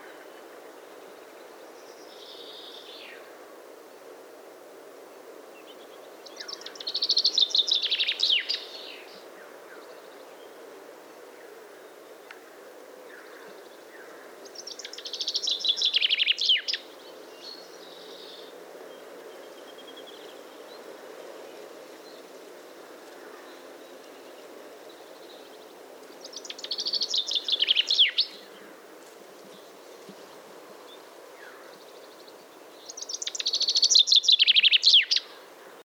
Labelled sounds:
Common Chaffinch (Fringilla coelebs)
- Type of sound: song